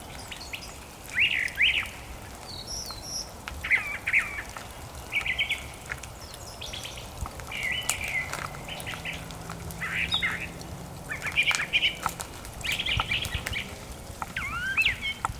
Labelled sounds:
Brown Thrasher (Toxostoma rufum)
- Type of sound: song